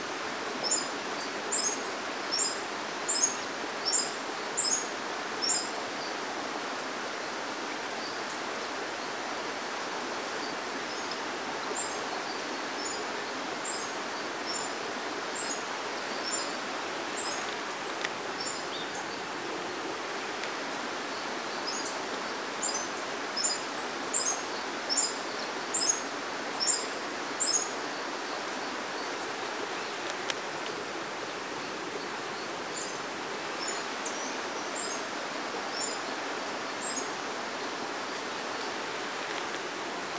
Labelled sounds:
Streak-necked Flycatcher (Mionectes striaticollis)
- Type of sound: song